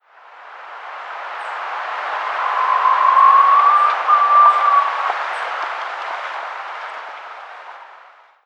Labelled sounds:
Sulawesi Pitta (Erythropitta celebensis)
- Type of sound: song
- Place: Gunung Mahawu, Minahasa, North Sulawesi, Indonesia
- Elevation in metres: 1200
- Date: 2023-07-30 12:52